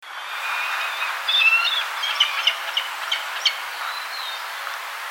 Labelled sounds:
Peregrine Falcon (Falco peregrinus)
- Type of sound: begging call, call
- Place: 2310 North Wygant Street, North Portland, Multnomah County, Oregon, United States
- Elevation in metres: 60
- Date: 2019-09-08 11:57